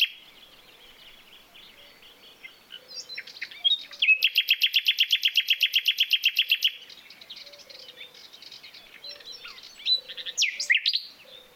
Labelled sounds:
Common Nightingale (Luscinia megarhynchos)
- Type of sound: song